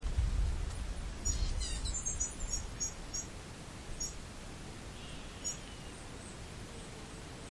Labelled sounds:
Grey-throated Warbling Finch (Microspingus cabanisi)
- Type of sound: call, song
- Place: PARNA da Lagoa do Peixe, Tavares, Rio Grande do Sul, Brazil
- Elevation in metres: 0
- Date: 2011-09-21 08:00
- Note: 2-3 birds in forest adjacent to the Lagoa do Peixe